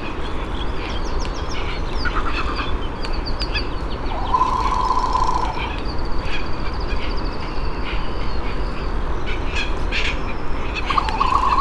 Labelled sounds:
Great Frigatebird (Fregata minor)